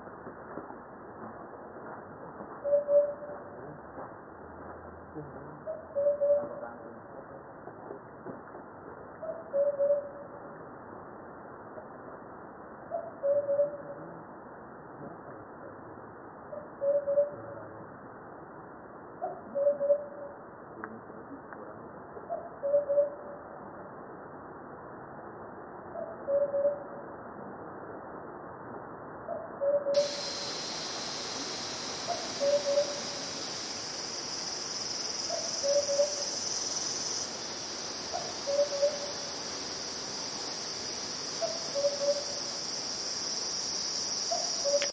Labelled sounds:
Sunda Cuckoo (Cuculus lepidus)
- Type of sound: song